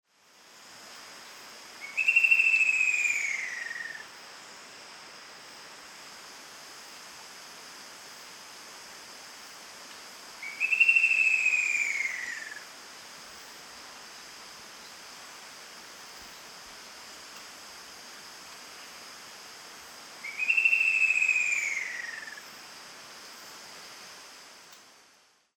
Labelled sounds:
Yellow-billed Kingfisher (Syma torotoro)
- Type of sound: song
- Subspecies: torotoro
- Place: Nena River, West Sepik Province, Papua New Guinea
- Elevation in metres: 325
- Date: 2009-10-17 08:20